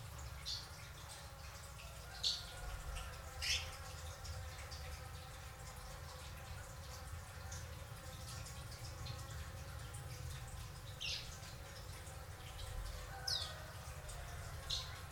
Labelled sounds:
Eurasian Crag Martin (Ptyonoprogne rupestris)